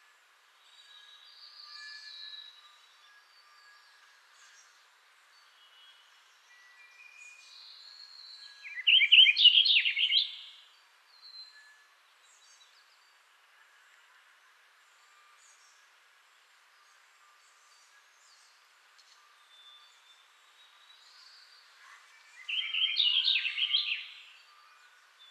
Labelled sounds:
Purple Finch (Haemorhous purpureus)
- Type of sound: song